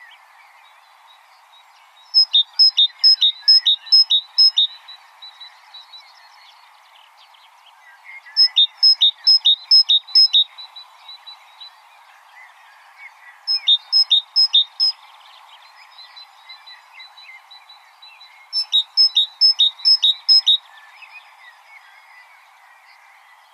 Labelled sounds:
Great Tit (Parus major)
- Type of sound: song